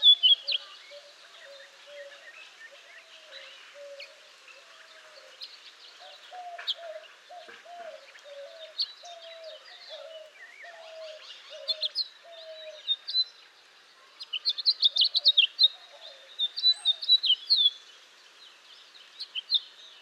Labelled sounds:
House Finch (Haemorhous mexicanus)